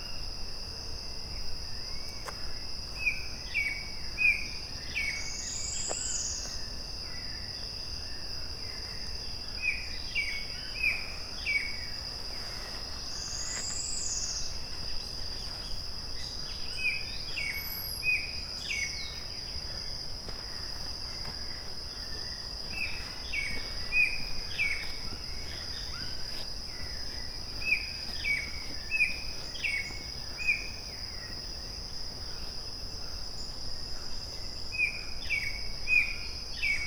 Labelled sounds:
Red-crowned Ant Tanager (Habia rubica)
- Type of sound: song